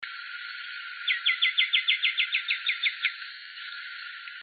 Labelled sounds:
White-winged Becard (Pachyramphus polychopterus)
- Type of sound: song
- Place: Finca San Jorge, Morelia/Caquetá, Colombia
- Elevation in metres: 240
- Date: 2020-08-15 10:30